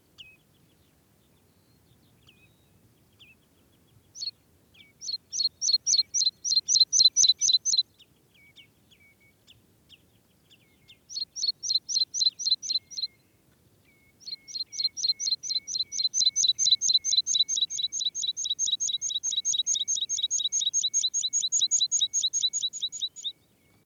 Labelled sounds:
Meadow Pipit (Anthus pratensis)
- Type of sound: song